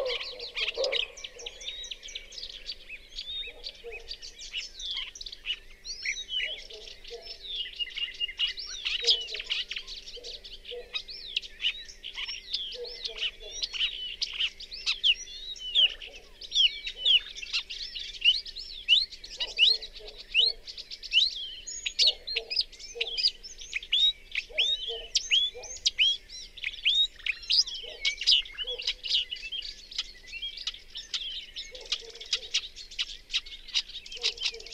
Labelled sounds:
Marsh Warbler (Acrocephalus palustris)
- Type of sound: song